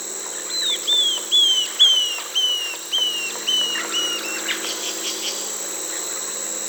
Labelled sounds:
Dusky-capped Woodcreeper (Lepidocolaptes fuscicapillus)
- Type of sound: song
- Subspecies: fuscicapillus
- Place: Parque Nacional da Amazonia, Itaituba, State of Pará, Brazil
- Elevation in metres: 100
- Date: 2023-06-16 12:00